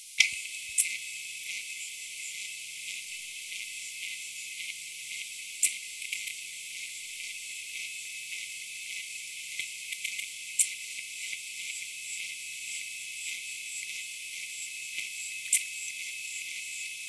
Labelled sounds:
Eupholidoptera krueperi
- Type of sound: calling song
- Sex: male
- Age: adult
- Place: Antalya, Kale (ca. 100 km sw Antalya) (29° 59' E, 36° 15' N), elev. 100 m, coll. K.-G. Heller, location: loc_HEL00010, Turkey
- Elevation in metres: 100
- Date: 2000-06-06
- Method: studio recording
- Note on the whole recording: original filename: EUKR0001.wav, oder CH5378; unterschiedlich ausgesteuert, 2 kHz Hochpass